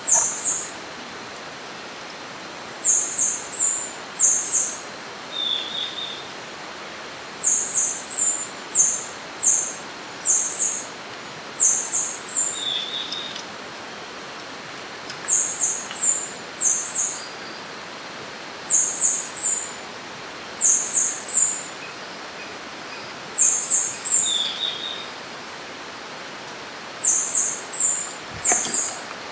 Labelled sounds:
White-chinned Sapphire (Chlorestes cyanus)
- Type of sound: song
- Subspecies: cyanus
- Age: adult
- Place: ESEC de Murici, Murici-AL, Alagoas, Brazil
- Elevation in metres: 600
- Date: 2022-01-12 13:28